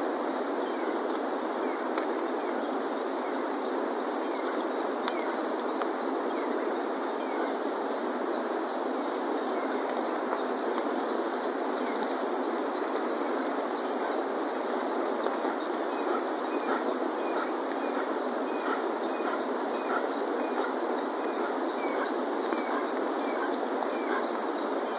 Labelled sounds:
Red-faced Guan (Penelope dabbenei)
- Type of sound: call